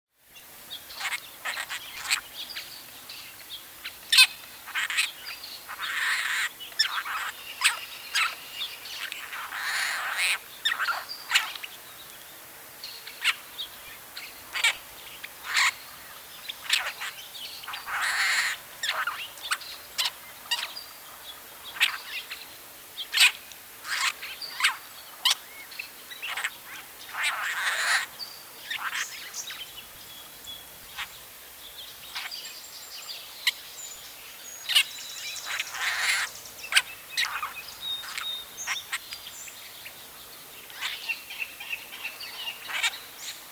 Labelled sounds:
Tricolored Blackbird (Agelaius tricolor)
- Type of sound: song
- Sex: male
- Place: Otay Lakes, San Diego Co., California, United States
- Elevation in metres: 140
- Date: 2020-08-19 09:27
- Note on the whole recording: from a flock of ten in tree, it sounds like one male is vocalizing